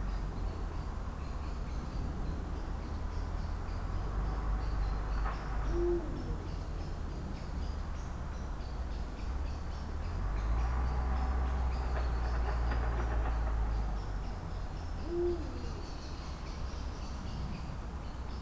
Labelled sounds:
Eurasian Eagle-Owl (Bubo bubo)
- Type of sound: song